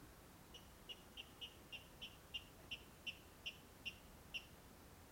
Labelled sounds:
Water Rail (Rallus aquaticus)
- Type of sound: nocturnal flight call
- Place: Middelburg, Middelburg, Zeeland, Netherlands
- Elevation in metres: 0
- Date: 2020-06-10 02:25